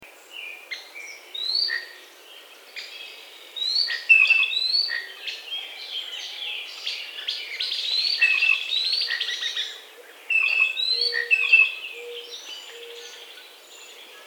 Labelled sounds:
Blue Jay (Cyanocitta cristata)
- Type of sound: call
- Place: Duck Creek SWA, Logan Co., Colorado, United States
- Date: 2007-05-25 10:45